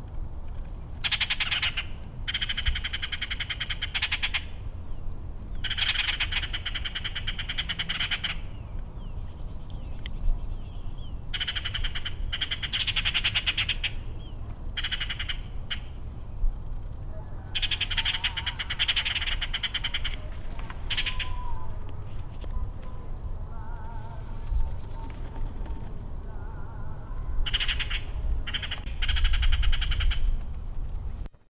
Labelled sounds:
Yucatan Jay (Cyanocorax yucatanicus)
- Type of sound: Chatter